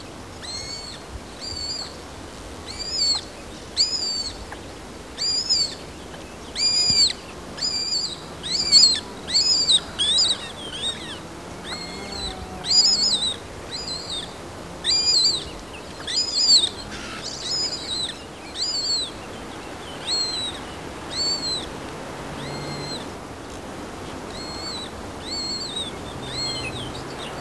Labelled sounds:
Montagu's Harrier (Circus pygargus)
- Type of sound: flight call
- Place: Monte Labbro, Arcidosso, Grosseto, Italy
- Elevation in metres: 800
- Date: 2005-05-01
- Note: Some birds are on a breeding ground. A female is pursuing (in flight) a male soliciting the food pass ceremony